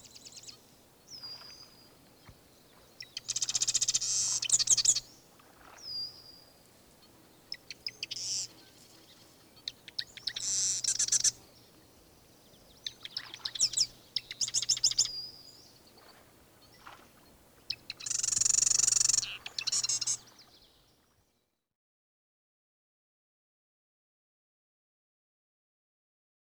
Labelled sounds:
Marsh Wren (Cistothorus palustris)
- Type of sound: song